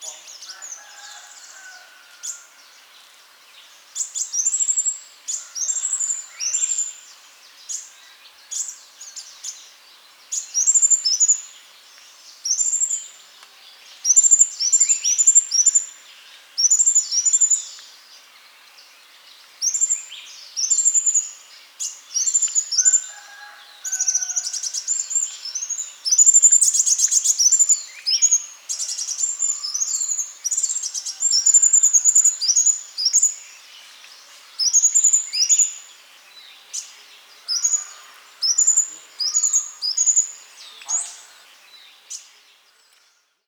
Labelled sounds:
Black-throated Sunbird (Aethopyga saturata)
- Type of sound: song